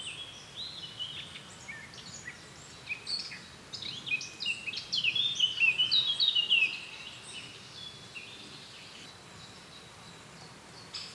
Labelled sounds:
Eurasian Blackcap (Sylvia atricapilla)
- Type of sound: song